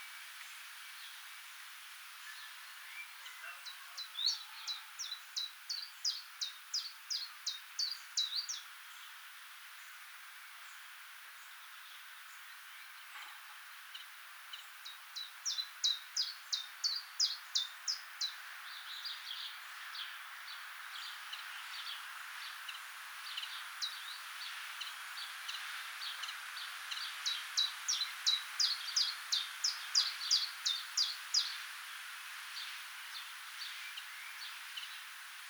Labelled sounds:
Common Chiffchaff (Phylloscopus collybita)
- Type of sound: song
- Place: Ten Boer, Ten Boer, Groningen, Netherlands
- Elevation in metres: 0
- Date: 2019-06-01 10:35